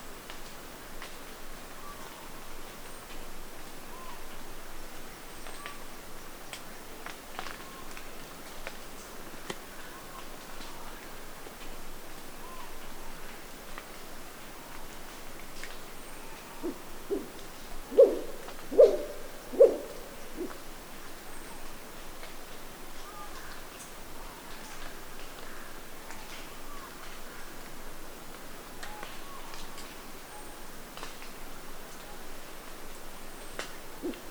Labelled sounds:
Mottled Owl (Strix virgata)
- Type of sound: song